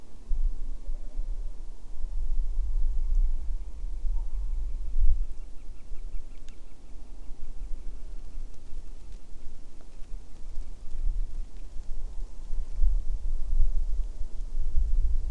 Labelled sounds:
Northern Goshawk (Accipiter gentilis)
- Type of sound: song
- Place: Bishops Wood, near Chipnall, Shropshire/Staffordshire, England, United Kingdom
- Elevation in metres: 140
- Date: 2022-05-09 00:30